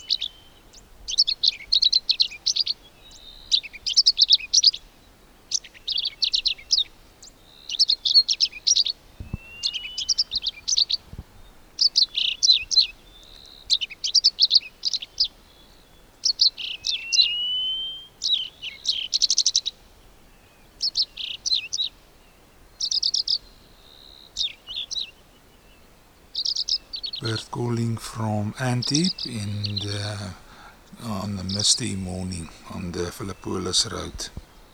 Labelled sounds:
Melodious Lark (Mirafra cheniana)